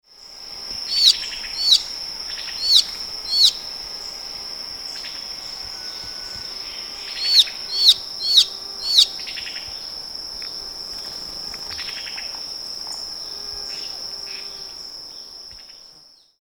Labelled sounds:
Tepui Vireo (Vireo sclateri)
- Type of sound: call
- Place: La Escalera, Sierra de Lema, Bolívar, Venezuela
- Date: 2010-11-29